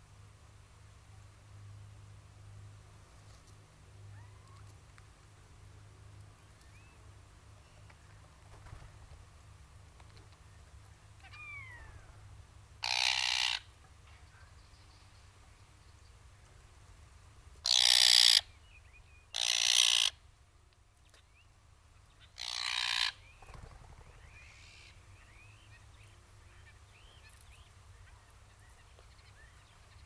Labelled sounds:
Iberian Magpie (Cyanopica cooki)